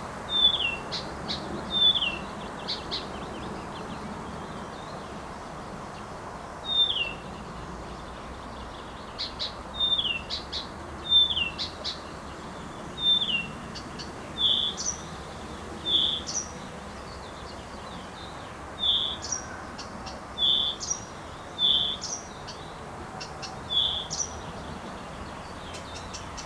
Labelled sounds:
Blyth's Reed Warbler (Acrocephalus dumetorum)
- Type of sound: song